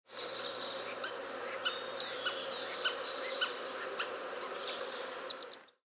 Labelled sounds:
White-fronted Woodpecker (Melanerpes cactorum)
- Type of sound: call
- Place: Taco Pozo, Chaco, Argentina
- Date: 2013-10-22 09:00